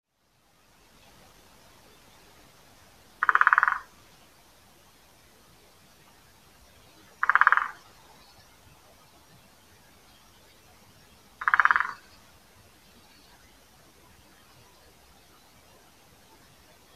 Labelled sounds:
Great Spotted Woodpecker (Dendrocopos major)
- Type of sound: drumming
- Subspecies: pinetorum
- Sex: male
- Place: Zlatinata, Strelcha, Pazardzhik Province, Bulgaria
- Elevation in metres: 480
- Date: 2015-11-05 14:56